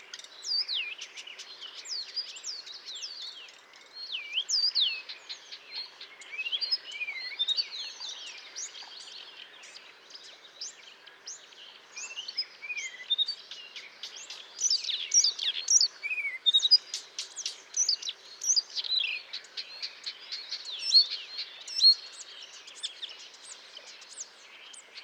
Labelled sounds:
Blyth's Reed Warbler (Acrocephalus dumetorum)
- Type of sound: song